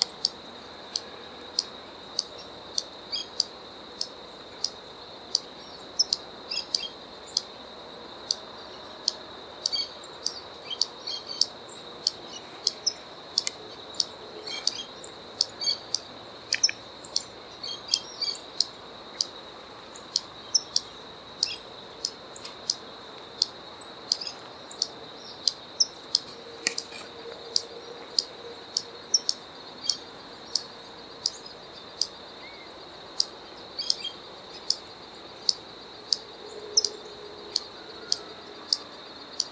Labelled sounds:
Wedge-tailed Grass Finch (Emberizoides herbicola)
- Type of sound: call